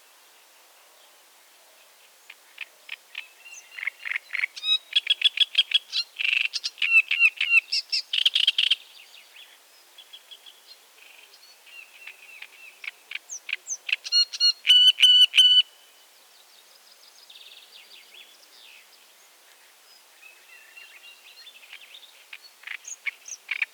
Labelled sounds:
Great Reed Warbler (Acrocephalus arundinaceus)
- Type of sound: song